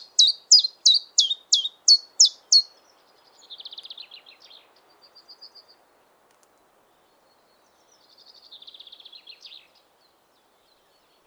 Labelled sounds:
Common Chiffchaff (Phylloscopus collybita)
- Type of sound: song